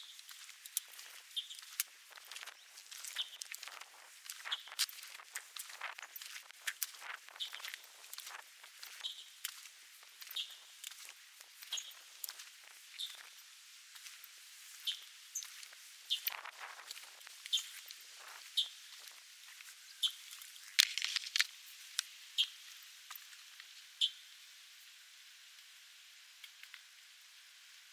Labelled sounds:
Chalk-browed Mockingbird (Mimus saturninus)
- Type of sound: call